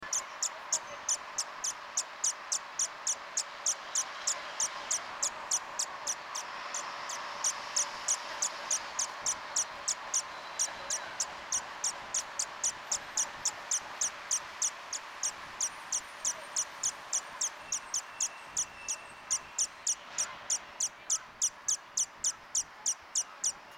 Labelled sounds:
Berylline Hummingbird (Saucerottia beryllina)
- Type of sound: call
- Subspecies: viola
- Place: Parque Espejo de los Lirios, Mexico
- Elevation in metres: 2300
- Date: 2021-10-08 09:00